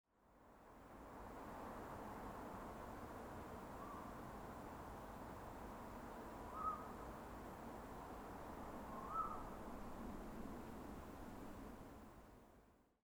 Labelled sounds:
Asian Koel (Eudynamys scolopaceus)
- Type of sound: song, nocturnal song
- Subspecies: chinensis
- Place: Tianlin Community, Shanghai, China
- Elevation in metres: 10
- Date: 2022-06-10 02:14